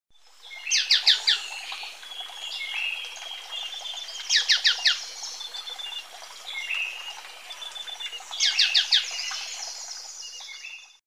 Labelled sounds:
Choco Tapaculo (Scytalopus chocoensis)
- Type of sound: call
- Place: Nariño: Río Ñambí, Colombia
- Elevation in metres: 1100